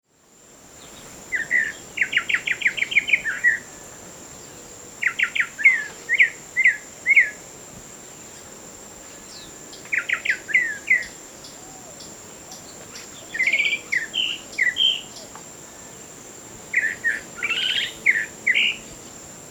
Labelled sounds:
Tropical Mockingbird (Mimus gilvus)
- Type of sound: song
- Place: Iracoubo, savane Trou Poissons, French Guiana
- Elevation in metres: 5
- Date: 2011-03-24